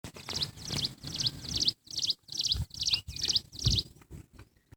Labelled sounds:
Jungle Prinia (Prinia sylvatica)
- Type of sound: call
- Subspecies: gangetica
- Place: Gurgaon, Gurgaon, Haryana, India
- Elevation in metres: 260
- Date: 2016-06-30 18:40